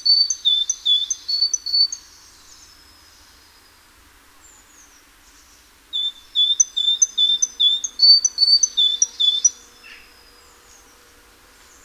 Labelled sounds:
Great Tit (Parus major)
- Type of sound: song